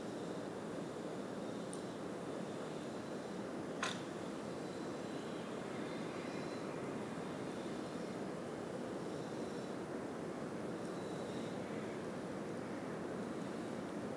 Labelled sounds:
Western Barn Owl (Tyto alba)